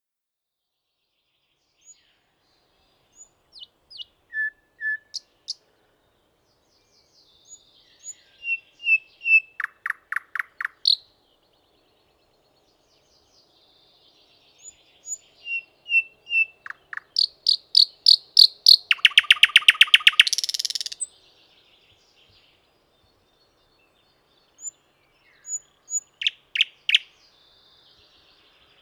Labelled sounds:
Thrush Nightingale (Luscinia luscinia)
- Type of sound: song
- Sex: male
- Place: Gmina Pępowo (near Ludwinowo), gostyński, Wielkopolskie, Poland
- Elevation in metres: 130
- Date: 2020-06-03 07:11